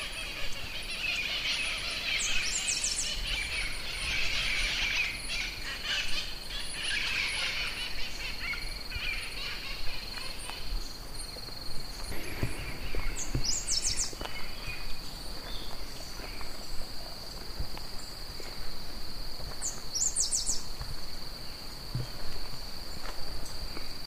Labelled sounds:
Fulvous-headed Brushfinch (Atlapetes fulviceps)
- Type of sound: song